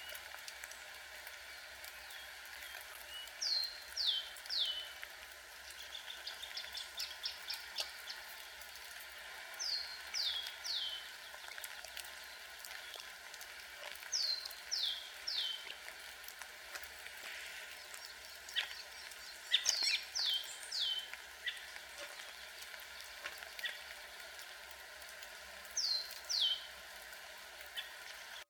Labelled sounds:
Slaty Brushfinch (Atlapetes schistaceus)